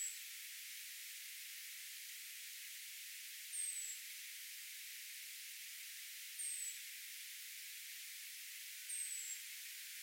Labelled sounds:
European Robin (Erithacus rubecula)